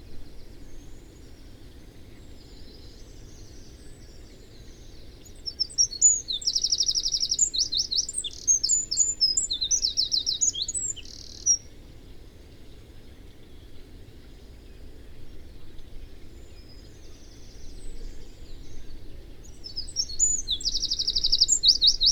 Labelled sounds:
Eurasian Wren (Troglodytes troglodytes)
- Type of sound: song